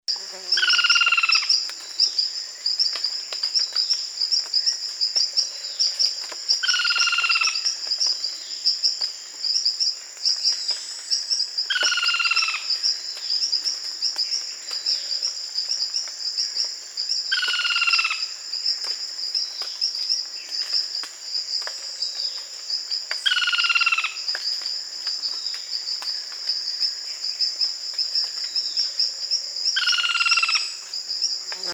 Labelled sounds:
Chestnut-crowned Foliage-gleaner (Automolus rufipileatus)
- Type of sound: song
- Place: Cristalino Jungle Lodge, MT, Brazil
- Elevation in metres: 260
- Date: 2003-11-30 06:10
- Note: seasonally flooded forest